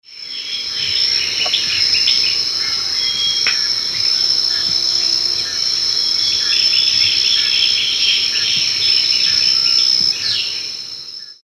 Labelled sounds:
Yellow Tyrannulet (Capsiempis flaveola)
- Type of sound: call
- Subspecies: cerula
- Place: Napo: El Para, E of Archidona, Ecuador
- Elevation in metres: 750
- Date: 2000-02-28 08:15